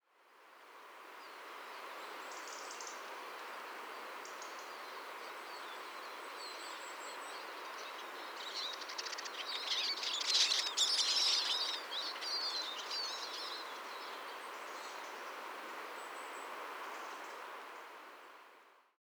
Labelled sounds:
Eurasian Siskin (Spinus spinus)
- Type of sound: flight call
- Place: Hällögern; Västerbotten, Sweden
- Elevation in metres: 0
- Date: 2023-09-19 07:00